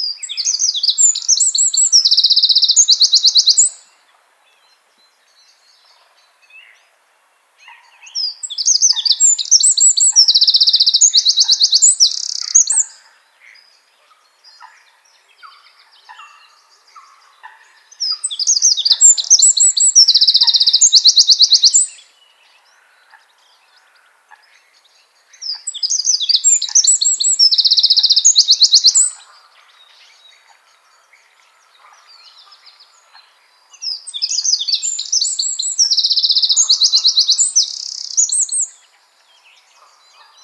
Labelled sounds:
Eurasian Wren (Troglodytes troglodytes)
- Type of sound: song